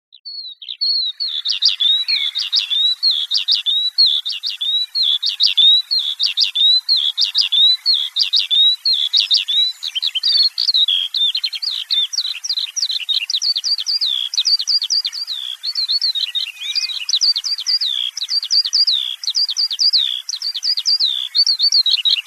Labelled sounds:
Eurasian Skylark (Alauda arvensis)
- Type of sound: song
- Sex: male
- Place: Berlare, East Flanders, Flemish Region, Belgium
- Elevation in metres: 0
- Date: 2008-06-09 15:00
- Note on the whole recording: Locatie: akkers koningstraat Overmere